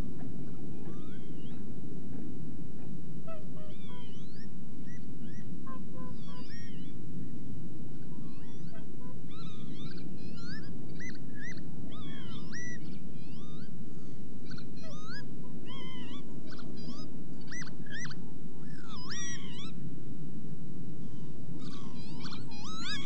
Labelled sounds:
Northern Lapwing (Vanellus vanellus)
- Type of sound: nocturnal flight call